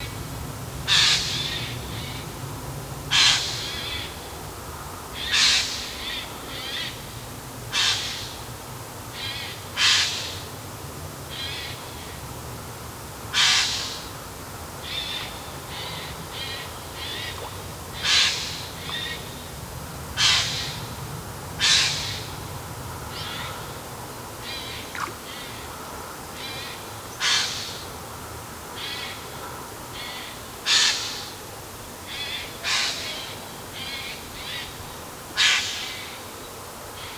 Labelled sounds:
Eurasian Jay (Garrulus glandarius)
- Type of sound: call
- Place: Conceição de Tavira, Tavira, Faro, Portugal
- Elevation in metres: 90
- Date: 2018-10-06 17:29